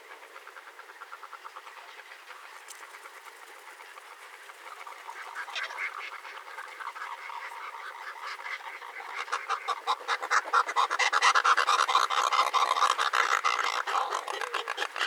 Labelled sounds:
Antarctic Petrel (Thalassoica antarctica)